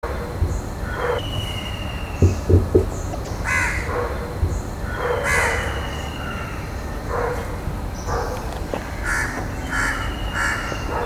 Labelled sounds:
White-throated Kingfisher (Halcyon smyrnensis)
- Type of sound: song
- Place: Bardez (near Calangute), North Goa, Goa, India
- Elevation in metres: 10
- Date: 2013-12-09 05:30